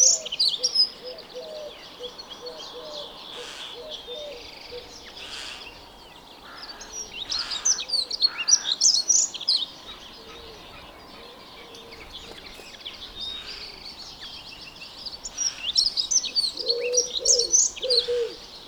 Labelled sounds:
Dunnock (Prunella modularis)
- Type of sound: song